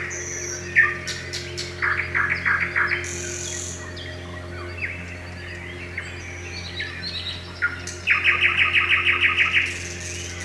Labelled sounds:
Thrush Nightingale (Luscinia luscinia)
- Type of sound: song